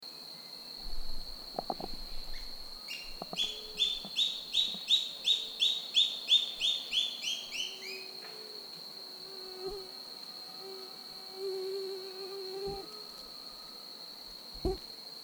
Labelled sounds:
Olivaceous Woodcreeper (Sittasomus griseicapillus)
- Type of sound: song
- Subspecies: griseicapillus
- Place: Faz. Verde Mar, Ribas do Rio Pardo, Mato Grosso do Sul, Brazil
- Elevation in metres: 380
- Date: 2012-09-14 07:00
- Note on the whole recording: FNJV 29500 - Casa da Floresta